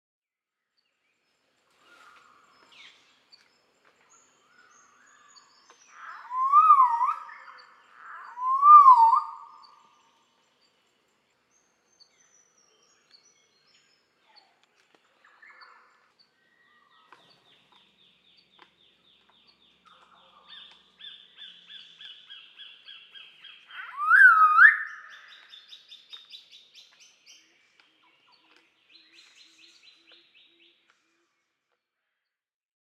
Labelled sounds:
Magnificent Riflebird (Ptiloris magnificus)
- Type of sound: song
- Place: Old Coen Track, Iron Range National Park, Queensland, Australia
- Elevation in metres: 40
- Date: 2018-08-28 06:30
- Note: Gap shortened between song